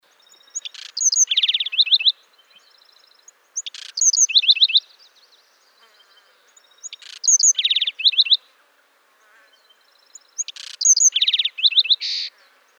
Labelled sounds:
Black-throated Sparrow (Amphispiza bilineata)
- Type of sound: song
- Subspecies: deserticola
- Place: Round Valley, Chiricahua Mountains, Cochise Co., Arizona, United States
- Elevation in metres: 1300
- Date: 2015-05-01 07:47